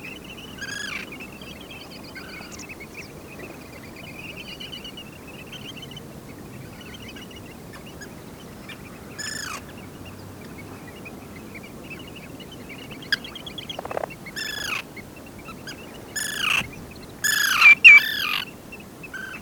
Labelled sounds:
Common Tern (Sterna hirundo)
- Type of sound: call